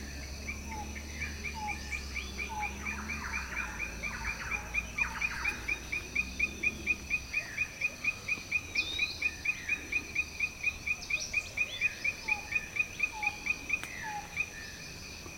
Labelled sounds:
Amazonian Antpitta (Hylopezus berlepschi)
- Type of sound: song
- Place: Feijó, Acre - Gleba Afluente, Brazil
- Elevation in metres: 220
- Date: 2017-08-19 07:45